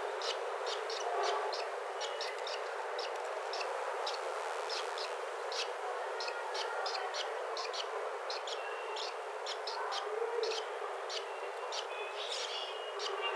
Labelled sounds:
Chestnut-collared Swallow (Petrochelidon rufocollaris)